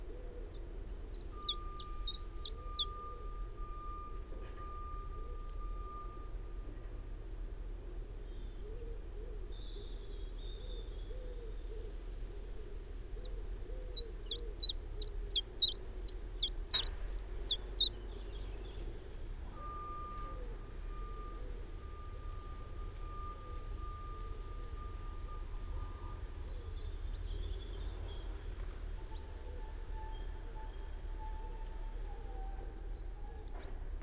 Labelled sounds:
Common Chiffchaff (Phylloscopus collybita)
- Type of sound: call, song
- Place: Ryedale District (near East Lutton), North Yorkshire, England, United Kingdom
- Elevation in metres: 90
- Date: 2013-09-21 07:55